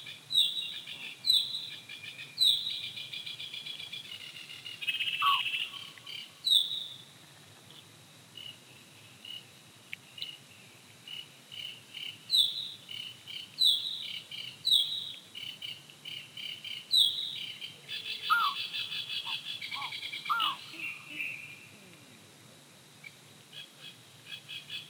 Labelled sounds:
Eurasian Bittern (Botaurus stellaris)
- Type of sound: flight call